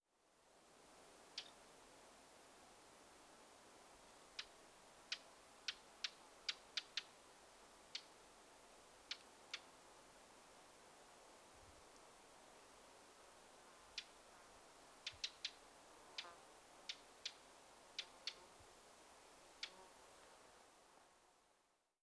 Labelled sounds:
Eastern Subalpine Warbler (Curruca cantillans)
- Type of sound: call
- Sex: male
- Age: adult
- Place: Tierra de Tábara (near Escober de Tábara), Zamora, Castilla y León, Spain
- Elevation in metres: 750
- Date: 2023-03-21 13:15